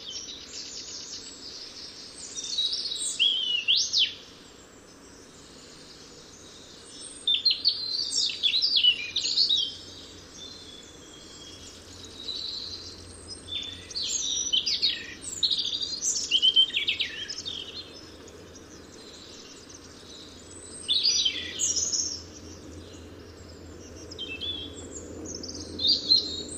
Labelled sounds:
European Robin (Erithacus rubecula)
- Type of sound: song